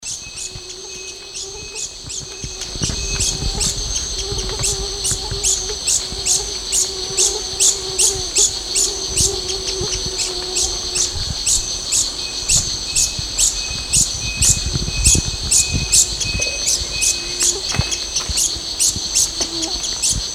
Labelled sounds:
Long-billed Hermit (Phaethornis longirostris)